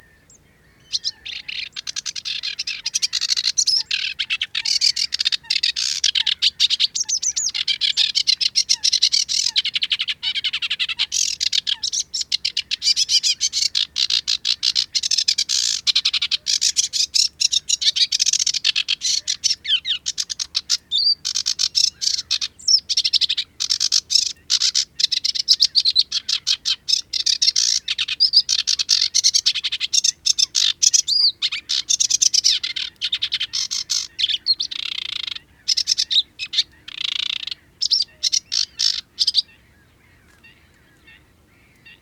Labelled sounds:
Sedge Warbler (Acrocephalus schoenobaenus)
- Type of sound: song
- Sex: male
- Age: adult
- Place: Arrondissement de Montpellier (near Mauguio), Hérault, Occitanie, France
- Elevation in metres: 0
- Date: 2022-04-22 10:10